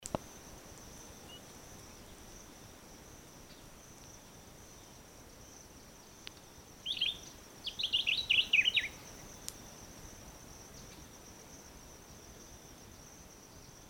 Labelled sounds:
Sombre Greenbul (Andropadus importunus)
- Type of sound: song
- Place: Brindavan River Camp, Zambezi River, Zambia
- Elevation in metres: 360
- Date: 2012-06-17 08:00